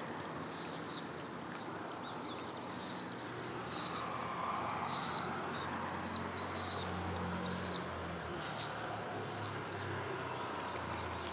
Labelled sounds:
Pallid Swift (Apus pallidus)
- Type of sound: flight call